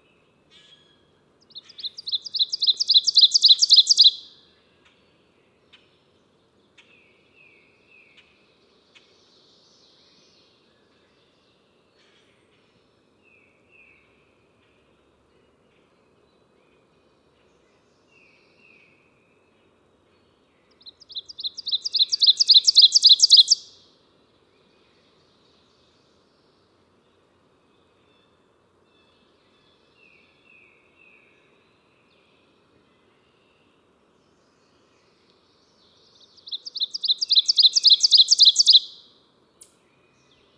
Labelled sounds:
Ovenbird (Seiurus aurocapilla)
- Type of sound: song